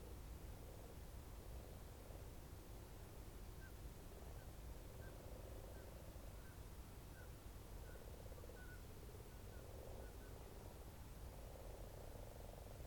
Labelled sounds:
Common Scoter (Melanitta nigra)
- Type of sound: nocturnal flight call
- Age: adult
- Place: Great Britain (near Southill), Central Bedfordshire, England, United Kingdom
- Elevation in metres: 40
- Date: 2021-03-23 23:30